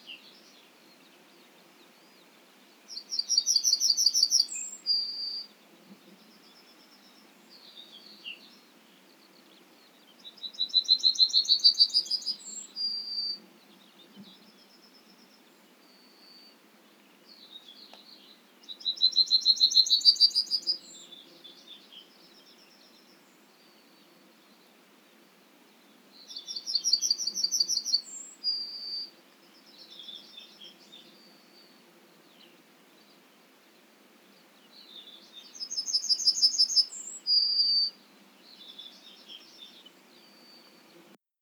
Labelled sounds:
Yellowhammer (Emberiza citrinella)
- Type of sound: song